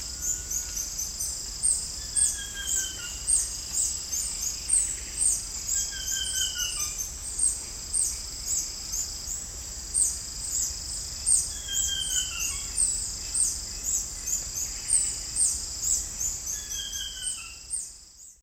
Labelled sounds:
Reddish Hermit (Phaethornis ruber)
- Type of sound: song